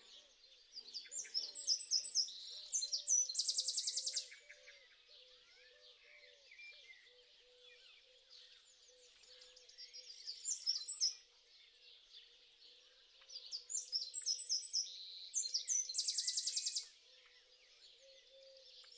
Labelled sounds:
Common Blackbird (Turdus merula)